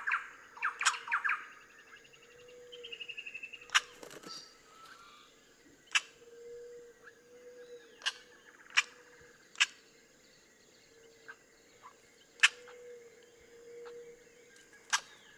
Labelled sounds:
Crested Oropendola (Psarocolius decumanus)